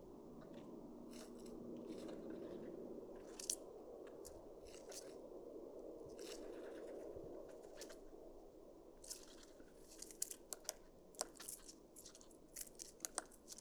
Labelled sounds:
Eurasian Three-toed Woodpecker (Picoides tridactylus)
- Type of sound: drumming